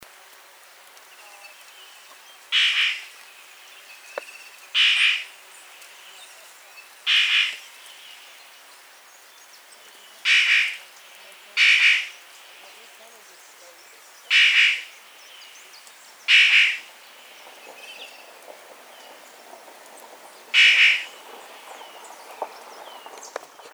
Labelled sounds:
White-collared Jay (Cyanolyca viridicyanus)
- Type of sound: call
- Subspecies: viridicyanus
- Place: near Chuspipata, La Paz, Bolivia
- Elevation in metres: 2900
- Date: 2012-09-21 08:00
- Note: Natural vocalizations from an unseen bird calling from well downslope where trees are stunted due to steepness of slopes